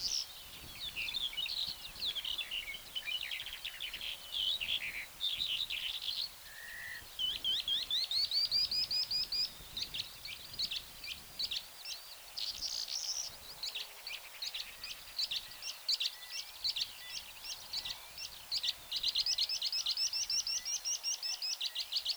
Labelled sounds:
Calandra Lark (Melanocorypha calandra)
- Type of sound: song